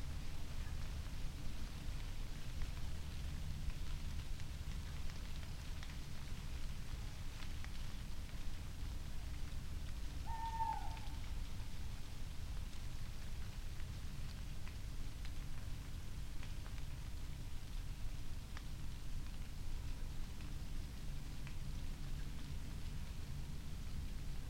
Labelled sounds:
Tawny Owl (Strix aluco)
- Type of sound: call